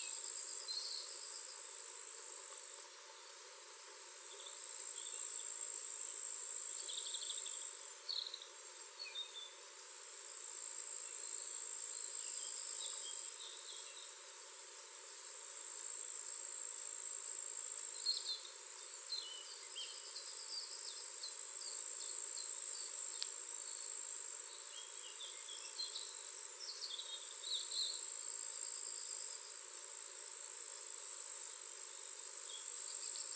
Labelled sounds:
European Robin (Erithacus rubecula)
- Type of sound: song